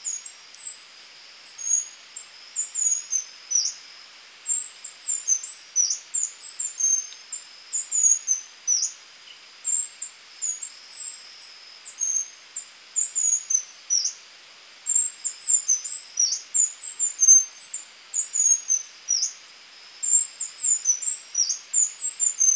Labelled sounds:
Sooty-faced Finch (Arremon crassirostris)
- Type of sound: song